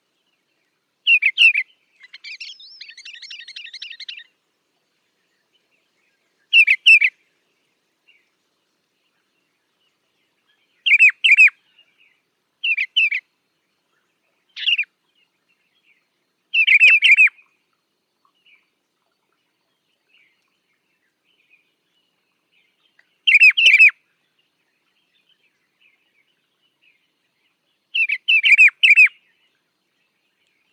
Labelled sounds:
Sooty-headed Bulbul (Pycnonotus aurigaster)
- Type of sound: flight call, song
- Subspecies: chrysorrhoides
- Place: Sha Lo Tung, Tai Po, New Territories, Hong Kong, China
- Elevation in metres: 170
- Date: 2004-03-07 10:00
- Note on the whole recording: Mixed grassland/shrubland with scattered trees. 3 birds, flew off at end. 8dB NR, 12 dB HP 500Hz